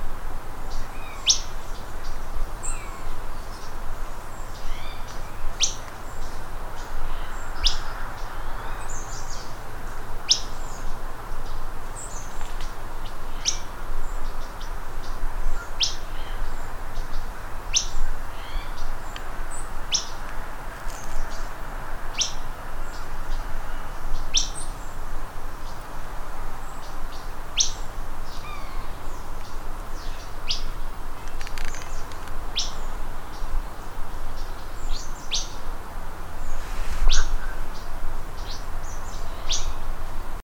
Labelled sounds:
Willow Flycatcher (Empidonax traillii)
- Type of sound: call